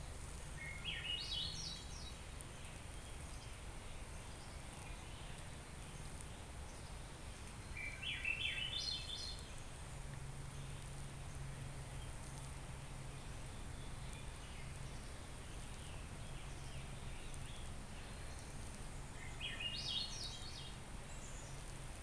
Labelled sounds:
Swainson's Thrush (Catharus ustulatus)
- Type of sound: song
- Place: Saint-Donat (near Saint-Donat-de-Montcalm), Lanaudière, Quebec, Canada
- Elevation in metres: 550
- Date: 2023-07-23 09:30